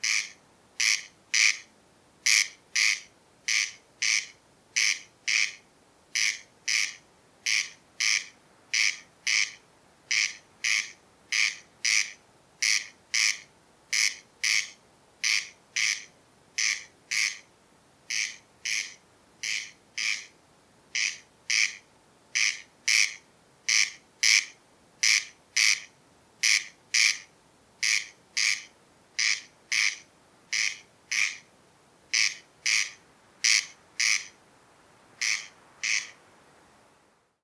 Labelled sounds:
Corn Crake (Crex crex)
- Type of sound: song